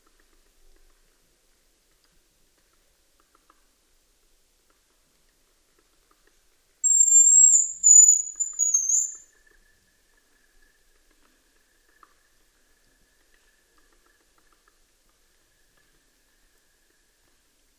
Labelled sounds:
Hazel Grouse (Tetrastes bonasia)
- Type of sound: song